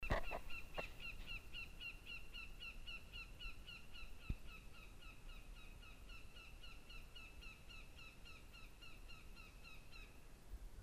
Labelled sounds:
Northern Goshawk (Accipiter gentilis)
- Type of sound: call
- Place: Ida Canyon, Huachuca Mountains, AZ, United States
- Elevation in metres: 1900
- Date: 2016-08-10 10:30